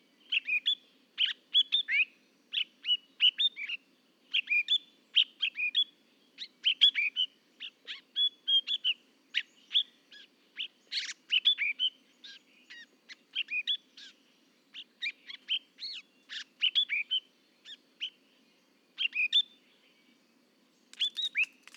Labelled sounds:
Chestnut Bulbul (Hemixos castanonotus)
- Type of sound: song